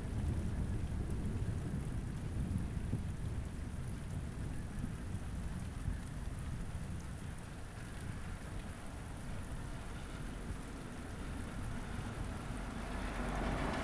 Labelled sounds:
Pink-footed Goose (Anser brachyrhynchus)
- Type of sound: call, flight call
- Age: adult
- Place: Ryedale District (near Helperthorpe), North Yorkshire, England, United Kingdom
- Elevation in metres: 80
- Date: 2020-09-24 17:55
- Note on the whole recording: Pink-footed geese call ... Olympus LS 12 integral mics ... balanced on window frame ... birds flying over during a thunderstorm ... all sorts of background noise and the birds are very very distance ... opportunistic recording